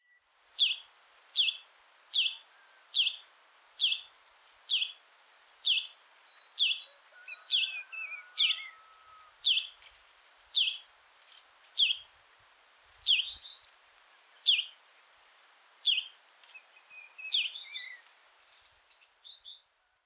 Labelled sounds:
Hill Prinia (Prinia superciliaris)
- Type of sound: song
- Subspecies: superciliaris
- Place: Phou Sam Soum (NE slope), Xiangkhouang Province, Laos
- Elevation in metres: 1900
- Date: 2021-01-20 08:20